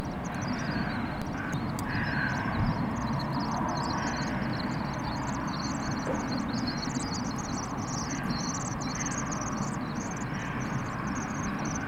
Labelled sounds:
Common Swift (Apus apus)
- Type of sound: begging call
- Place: Berlin, Berlin, Germany
- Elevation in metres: 40
- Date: 2017-06-22 21:40